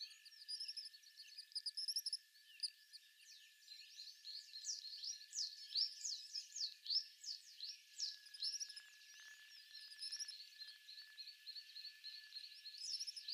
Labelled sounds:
Tropical Kingbird (Tyrannus melancholicus)
- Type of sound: dawn song